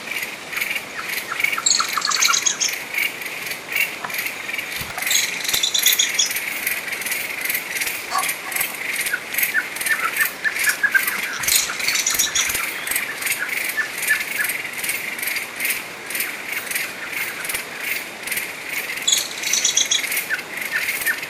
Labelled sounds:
Minas Gerais Tyrannulet (Phylloscartes roquettei)
- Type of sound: song
- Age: adult
- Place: Botumirim, Minas Gerais, Brazil
- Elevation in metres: 950
- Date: 2020-01-13 8:27